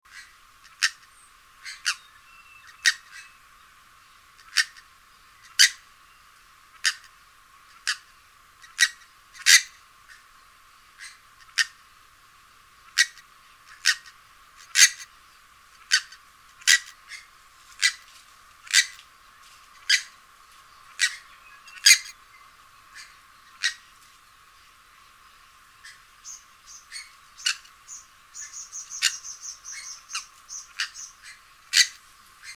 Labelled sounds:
Australasian Swamphen (Porphyrio melanotus)
- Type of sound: call
- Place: Tiritiri Matangi Island, New Zealand
- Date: 2005-01-07